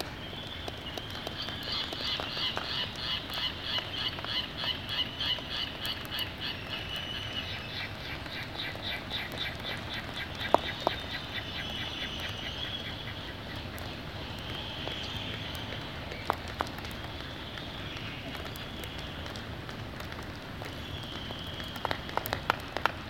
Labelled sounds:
Laysan Albatross (Phoebastria immutabilis)